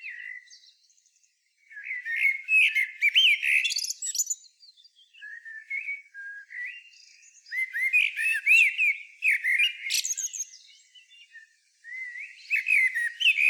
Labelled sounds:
Common Blackbird (Turdus merula)
- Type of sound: song